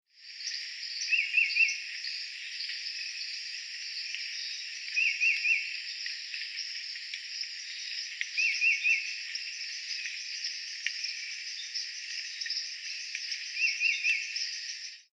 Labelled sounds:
Green Shrike-Vireo (Vireolanius pulchellus)
- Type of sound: song
- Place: Esquinas lodge, Piedras Blancas NP, Puntarenas, Costa Rica
- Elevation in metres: 100
- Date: 2010-03-21 05:40